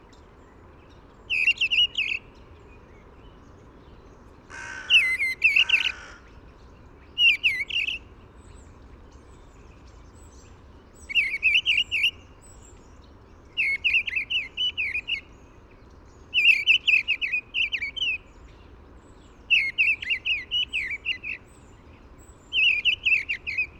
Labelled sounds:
Mistle Thrush (Turdus viscivorus)
- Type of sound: song